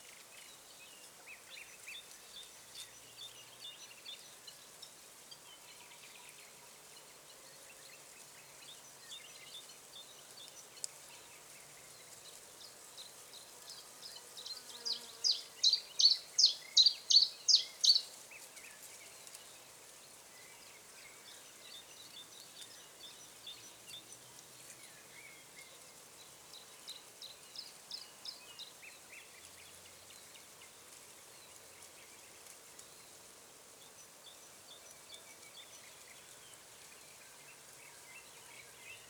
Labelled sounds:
Common Chiffchaff (Phylloscopus collybita)
- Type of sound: song